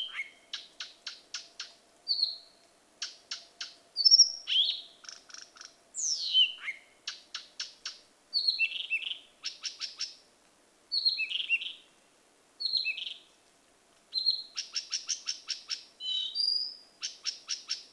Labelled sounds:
Blyth's Reed Warbler (Acrocephalus dumetorum)